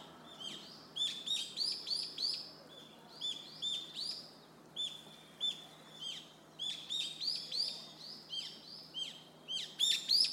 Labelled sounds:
Brown-eared Bulbul (Hypsipetes amaurotis)